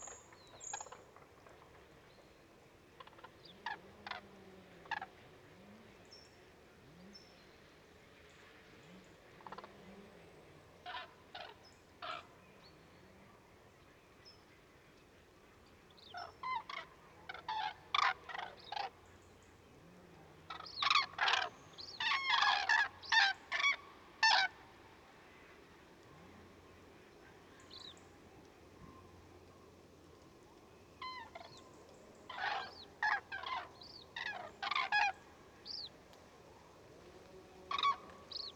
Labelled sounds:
Common Crane (Grus grus)
- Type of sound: flight call